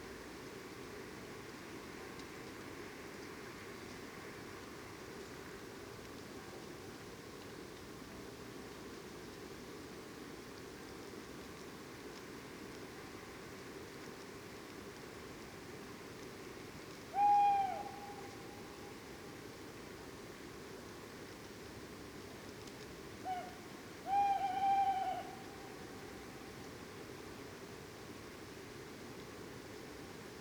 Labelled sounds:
Tawny Owl (Strix aluco)